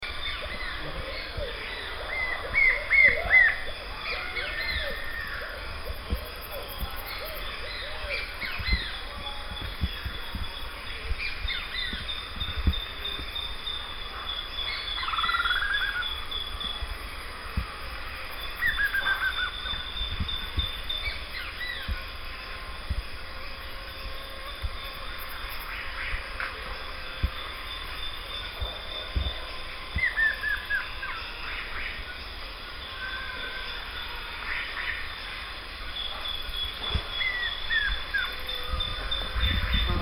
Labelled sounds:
Cream-colored Woodpecker (Celeus flavus)
- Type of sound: call, song
- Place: Carauari, State of Amazonas, Brazil
- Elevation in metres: 100
- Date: 2014-10-22 10:30